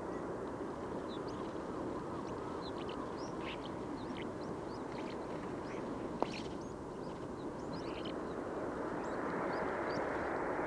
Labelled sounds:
Lapland Longspur (Calcarius lapponicus)
- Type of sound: flight call